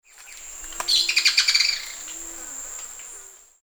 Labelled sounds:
Black Manakin (Xenopipo atronitens)
- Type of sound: canto
- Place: Ramal das Pontes - Abunã, Brazil
- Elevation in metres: 80
- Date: 2018-07-14 18:00